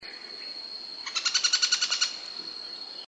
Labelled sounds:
Black-capped Antwren (Herpsilochmus atricapillus)
- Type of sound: call
- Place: Serrania Iñao, Ticucha, Chuquisaca, Bolivia
- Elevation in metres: 1450
- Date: 2004-04-18 8:52